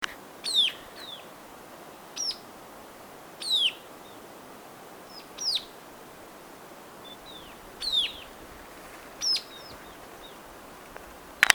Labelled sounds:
White-capped Tanager (Sericossypha albocristata)
- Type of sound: call, song
- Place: Santa Rita Andes, Antioquia, Colombia
- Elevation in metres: 2900
- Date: 2015-01-29 13:24
- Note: Se observó un grupo de aproximadamente 5 individuos de esta especie, con llamados y cantos, agitaban sus alas en ramas de un arbol desprovisto de hojas